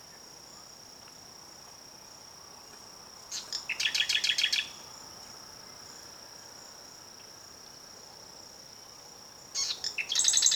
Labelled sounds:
Marsh Wren (Cistothorus palustris)
- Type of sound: call